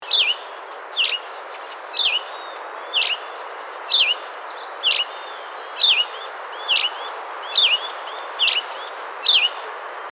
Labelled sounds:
Crimson-backed Tanager (Ramphocelus dimidiatus)
- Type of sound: song
- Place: Parque Metropolitano, Panama
- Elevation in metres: 50
- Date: 2009-03-17 07:40